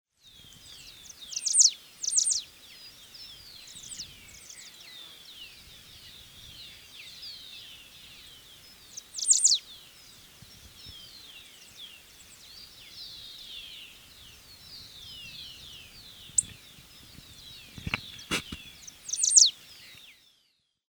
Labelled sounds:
Band-tailed Sierra Finch (Porphyrospiza alaudina)
- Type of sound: song
- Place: Lomas de Lachay, Lima, Peru
- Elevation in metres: 360
- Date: 2008-07-04 12:45